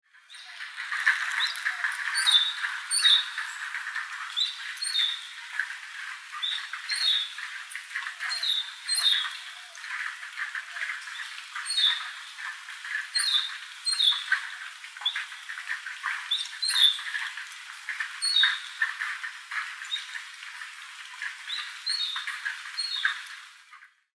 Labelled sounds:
Red-billed Starling (Spodiopsar sericeus)
- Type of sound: song
- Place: Tianlin Community, Shanghai, China
- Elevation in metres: 10
- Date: 2021-06-02 07:00